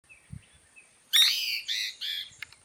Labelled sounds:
Lesser Kiskadee (Philohydor lictor)
- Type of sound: song
- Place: 10 km S Pocone on Transpantaneira, Mato Grosso, Brazil
- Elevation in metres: 120
- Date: 2017-10-15 15:03